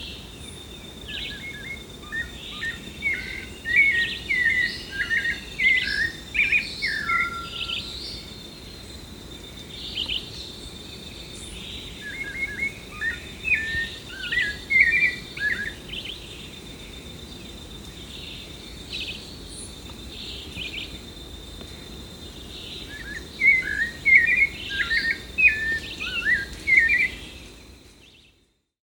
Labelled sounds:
White-necked Thrush (Turdus albicollis)
- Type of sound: song